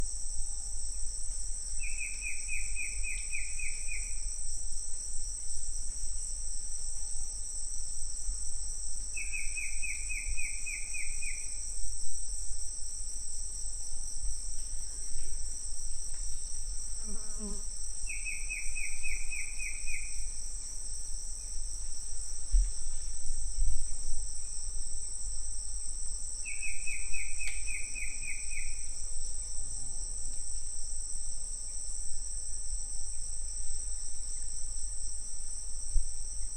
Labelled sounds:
Black-headed Antbird (Percnostola rufifrons)
- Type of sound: song
- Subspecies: jensoni
- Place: Yaguas, Putumayo, Loreto. Campamento Tres Esquinas, Peru
- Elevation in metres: 100
- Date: 2019-11-06 08:30